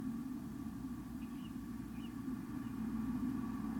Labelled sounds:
Water Rail (Rallus aquaticus)
- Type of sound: nocturnal flight call
- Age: adult
- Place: Ireland (near Waterford), Kilkenny, County Kilkenny, Ireland
- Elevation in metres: 40
- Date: 2020-05-24 01:06